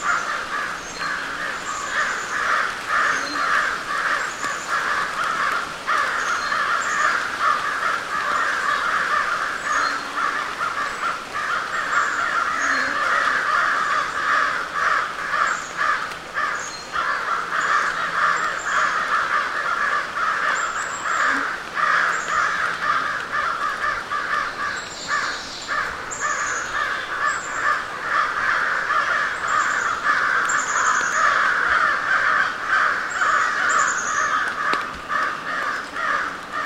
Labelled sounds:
American Crow (Corvus brachyrhynchos)
- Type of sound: alarm call